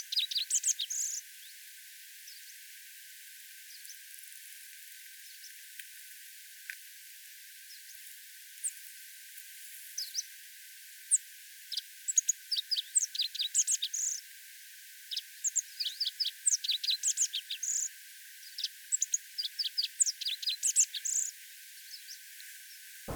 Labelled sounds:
Rock Bunting (Emberiza cia)
- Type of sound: song